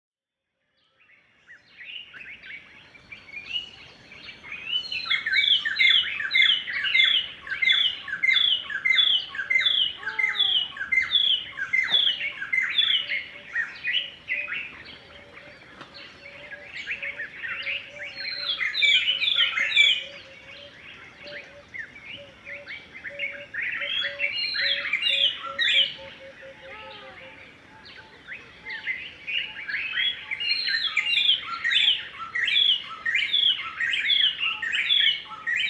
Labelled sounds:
White-browed Robin-Chat (Cossypha heuglini)
- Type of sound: song
- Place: Kafue National Park, Zambia
- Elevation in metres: 1100
- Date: 2023-08-27 07:00